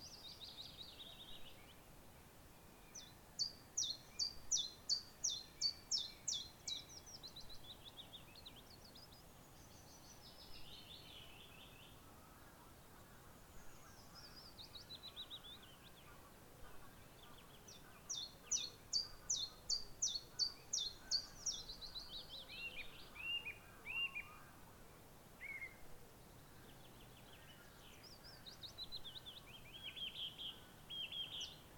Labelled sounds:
Common Chiffchaff (Phylloscopus collybita)
- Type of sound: song